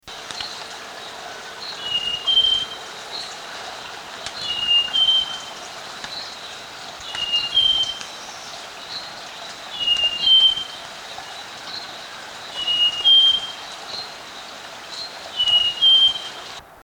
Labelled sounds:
Slaty-backed Nightingale-Thrush (Catharus fuscater)
- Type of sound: song
- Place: Celica Mountains, near Celica, Ecuador
- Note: Previously published on AVoCet as AV10239. Certainty: 100%. ID determined by: not specifically indicated; recordist normally sees birds recorded and indicates if any question; matches XC cuts. GPS: Google Earth